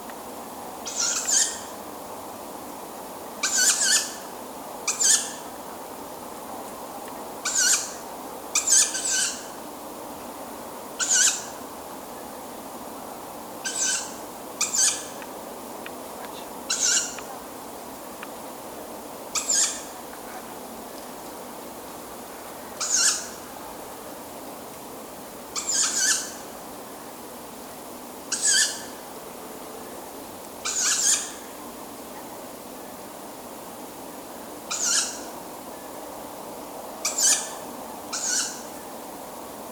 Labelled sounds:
Tawny Owl (Strix aluco)
- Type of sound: begging call
- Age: juvenile
- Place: Tsvety Microrayon (near Nizhnij Novgorod), Nizhny Novgorod Urban Okrug, Nizhegorodskaya oblast', Russian Federation
- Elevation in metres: 180
- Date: 2020-04-07 20:30